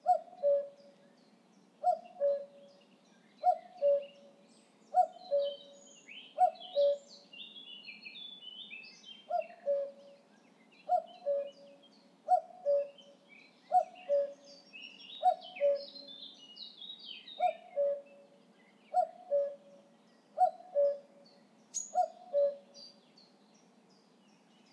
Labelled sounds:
Common Cuckoo (Cuculus canorus)
- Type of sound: song
- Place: Oder-Spree (near Storkow (Mark)), Brandenburg, Germany
- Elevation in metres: 40
- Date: 2020-06-29 05:08